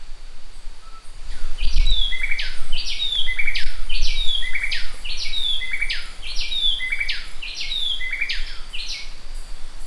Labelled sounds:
Bay Wren (Cantorchilus nigricapillus)
- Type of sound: song
- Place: Río Mulaba, Santa Fe, Provincia de Veraguas, Panama
- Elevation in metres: 340
- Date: 2019-02-21 06:56